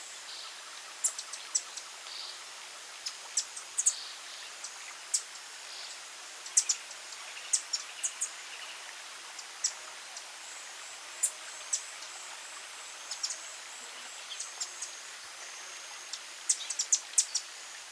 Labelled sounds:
Hooded Tanager (Nemosia pileata)
- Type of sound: call